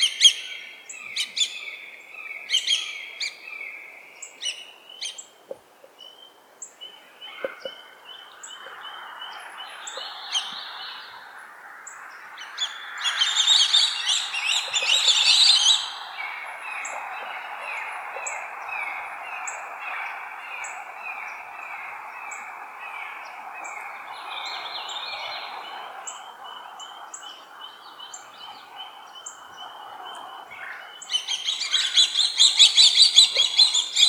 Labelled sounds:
Swallow-tailed Kite (Elanoides forficatus)
- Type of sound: call